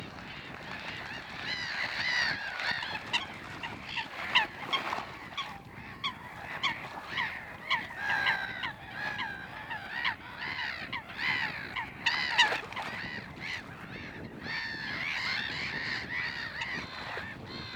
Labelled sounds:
Eurasian Coot (Fulica atra)
- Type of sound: call
- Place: Rheindelta: Neuer Rhein Mündung, Lagune, Hard, Vorarlberg, Austria
- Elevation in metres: 400
- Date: 2021-03-12 14:00